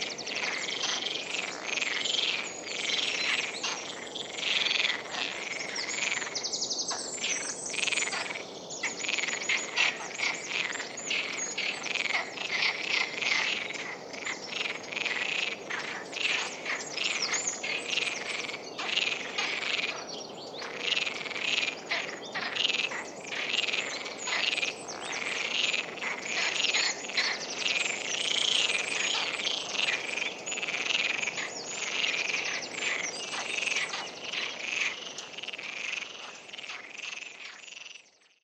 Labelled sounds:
Iberian Green Frog (Pelophylax perezi)